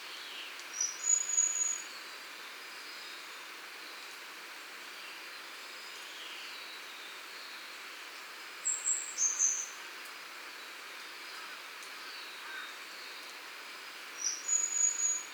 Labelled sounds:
Snowy-browed Flycatcher (Ficedula hyperythra)
- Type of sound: song